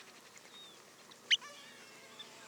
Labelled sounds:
Sanderling (Calidris alba)
- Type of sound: flight call
- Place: Durgun, Khovd, Mongolia
- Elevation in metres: 1200
- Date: 2022-09-03 09:00